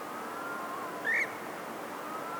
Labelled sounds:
Western Swamphen (Porphyrio porphyrio)
- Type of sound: call, flight call, nocturnal flight call
- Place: Montpellier, Hérault, Occitanie, France
- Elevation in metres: 30
- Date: 2020-04-13 04:05
- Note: Same call as the one recorded by Thierry Thomas who was recording ca 500m from me. His recording is available here: XC545360. Identification has been first discussed based on Thierry's recording. There are very few other nocturnal flight calls of the species in xeno-canto, none of them is exactly similar but I haven't search yet in the rest of the database. During nocturnal migration recording. LS12 + Sennheiser ME66. Raw recording